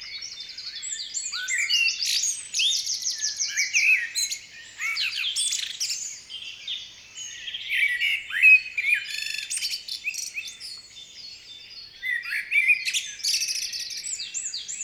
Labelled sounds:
Common Blackbird (Turdus merula)
- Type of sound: song